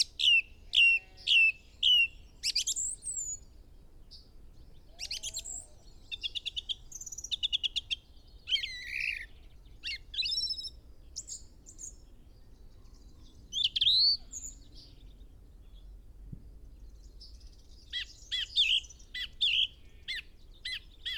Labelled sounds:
Song Thrush (Turdus philomelos)
- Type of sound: song